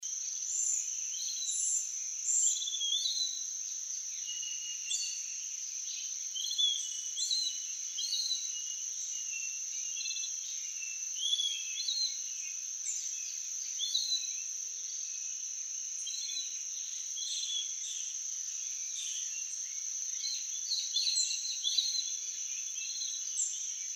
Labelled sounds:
Yellow-olive Flatbill (Tolmomyias sulphurescens)
- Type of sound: call, song
- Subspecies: cinereiceps
- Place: Paval, Chiapas, Mexico
- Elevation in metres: 500
- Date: 2015-03-29 08:28